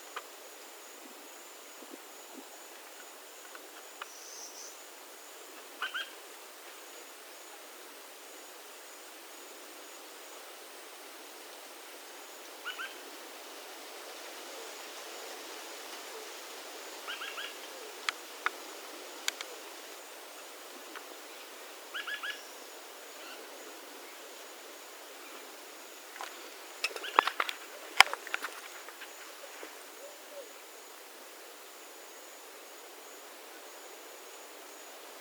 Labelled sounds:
Pied Plover (Hoploxypterus cayanus)
- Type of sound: song